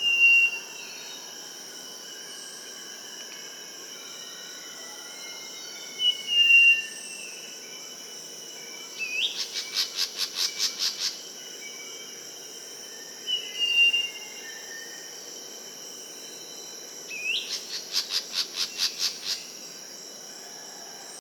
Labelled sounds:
Rufous-winged Philentoma (Philentoma pyrhoptera)
- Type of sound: song